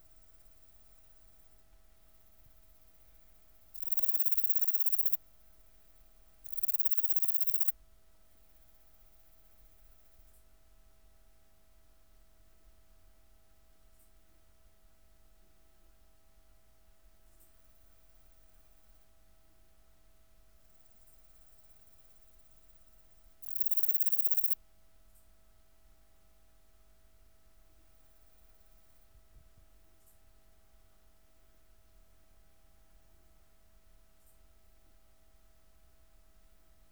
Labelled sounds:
Pyrenean Bush-cricket (Antaxius hispanicus)